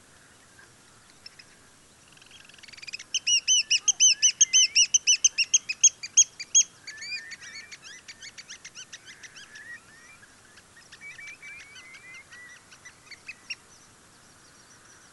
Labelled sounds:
Eurasian Oystercatcher (Haematopus ostralegus)
- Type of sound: nocturnal flight call
- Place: Ballycotton, County Cork, Ireland
- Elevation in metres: 0
- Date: 2022-07-26 02:00